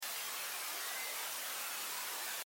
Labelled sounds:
Little Grebe (Tachybaptus ruficollis)
- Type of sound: flight call, nocturnal flight call
- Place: Thorncombe Street, Surrey, England, United Kingdom
- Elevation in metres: 110
- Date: 2018-04-10 23:33
- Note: Atypical flight call